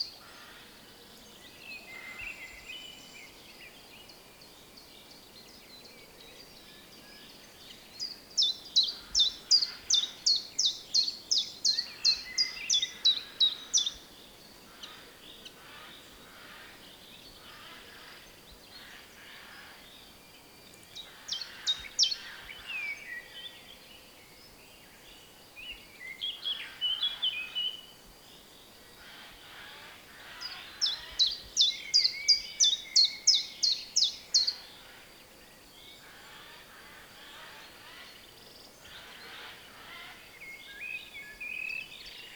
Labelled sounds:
Common Chiffchaff (Phylloscopus collybita)
- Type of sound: song